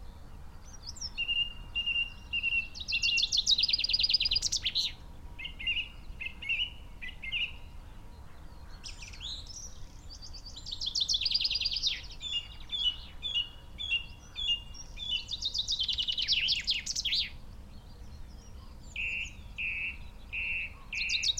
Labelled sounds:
Common Chaffinch (Fringilla coelebs)